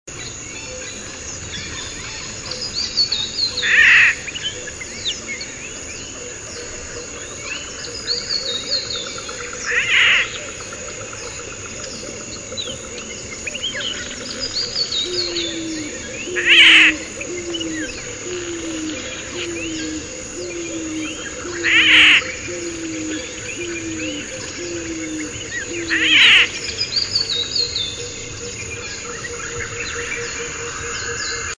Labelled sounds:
Splendid Starling (Lamprotornis splendidus)
- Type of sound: call
- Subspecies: chrysonotis
- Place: New Eddubiase Forest South entrance, Ghana
- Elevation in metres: 195
- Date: 2016-01-16 07:55